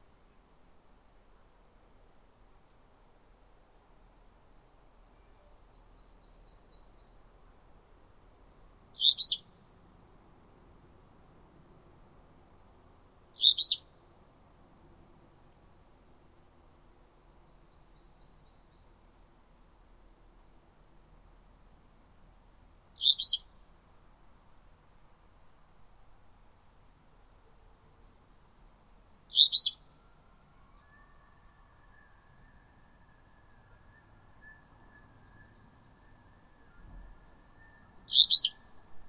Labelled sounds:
Alder Flycatcher (Empidonax alnorum)
- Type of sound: call